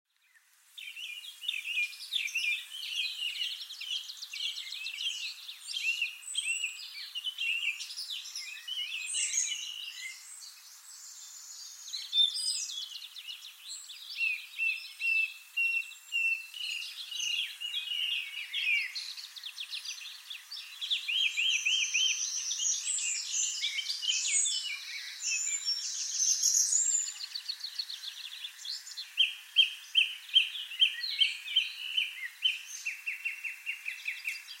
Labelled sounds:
Song Thrush (Turdus philomelos)
- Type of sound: duet, song
- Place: Estuário do Âncora, Caminha, Viana do Castelo, Portugal
- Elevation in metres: 0
- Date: 2022-06-04 18:43